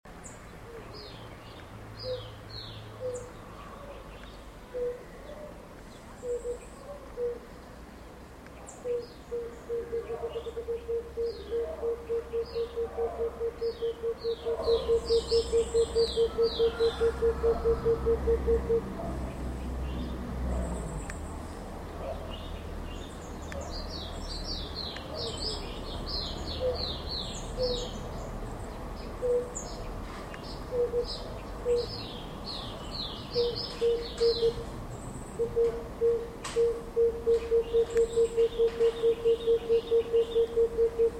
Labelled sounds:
Tambourine Dove (Turtur tympanistria)
- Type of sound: song
- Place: Moroni, Moroni, Ngazidja, Comoros
- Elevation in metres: 20
- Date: 2014-12-06 05:30
- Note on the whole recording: Partly in mono due to tape fault